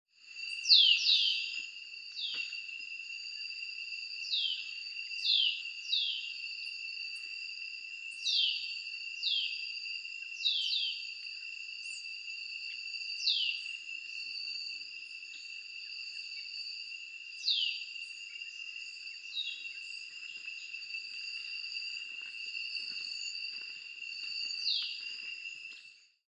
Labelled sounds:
Fulvous Shrike-Tanager (Lanio fulvus)
- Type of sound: call
- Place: Brownsberg, Brokopondo, Suriname
- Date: 2014-03-19 16:00